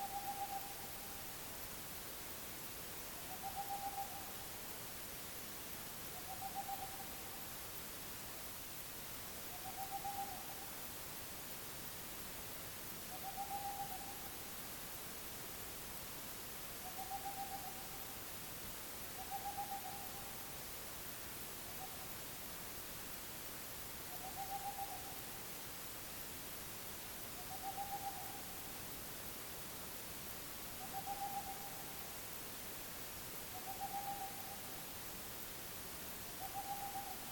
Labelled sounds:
Boreal Owl (Aegolius funereus)
- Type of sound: song